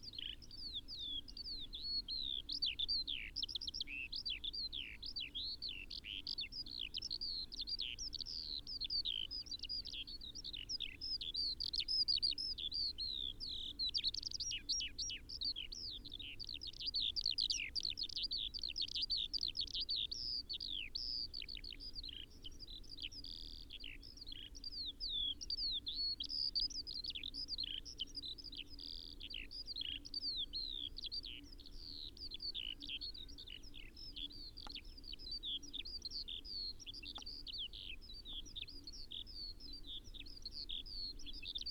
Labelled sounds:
Eurasian Skylark (Alauda arvensis)
- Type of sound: song